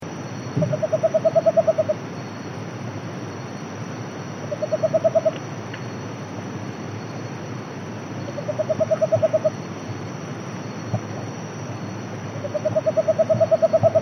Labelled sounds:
Tropical Screech Owl (Megascops choliba)
- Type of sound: Different song
- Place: General location in Beni department, Beni, Bolivia
- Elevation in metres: 125
- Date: 1998-06-17 2:35
- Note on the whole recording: LNS #101718